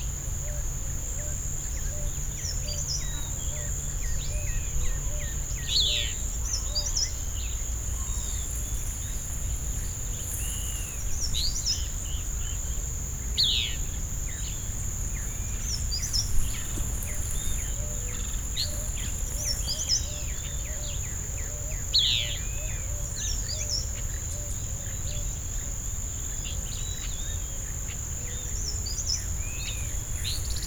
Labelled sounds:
Lesser Elaenia (Elaenia chiriquensis)
- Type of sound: song
- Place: Finca Bayano (La Jagua Marsh), Panama
- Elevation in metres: 0
- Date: 2018-01-19 07:24
- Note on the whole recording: Perched in a small tree in a grassy field